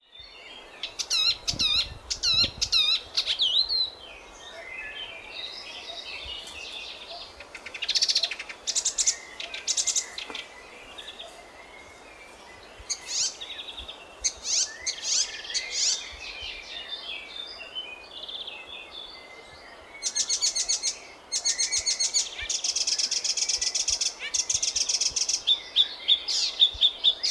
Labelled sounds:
Icterine Warbler (Hippolais icterina)
- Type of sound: song
- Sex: male
- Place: Lagodekhi, Kakheti, Georgia
- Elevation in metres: 550
- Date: 2016-05-25 08:00
- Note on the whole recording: Audacity (Noise reduction)